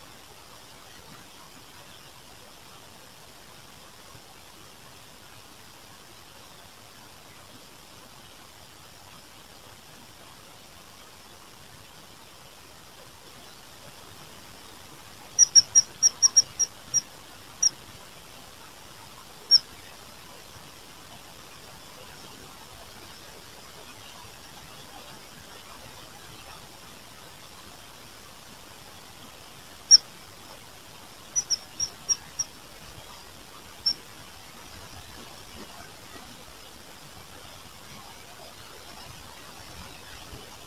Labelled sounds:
Common Kingfisher (Alcedo atthis)
- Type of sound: call